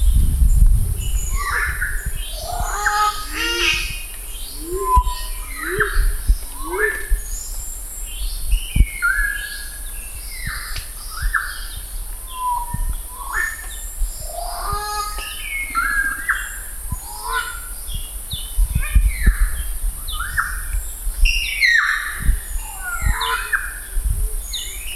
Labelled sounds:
Long-tailed Myna (Mino kreffti)
- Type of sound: song